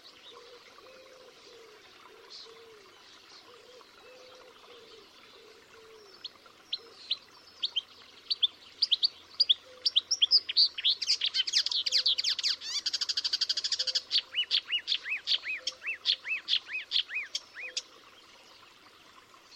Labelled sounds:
Marsh Warbler (Acrocephalus palustris)
- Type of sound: Song